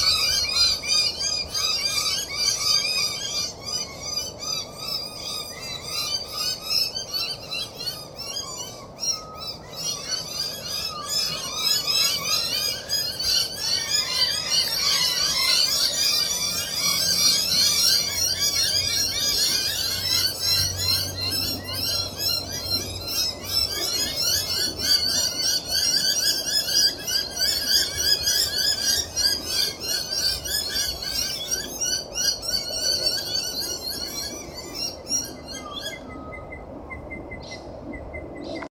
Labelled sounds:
Noisy Miner (Manorina melanocephala)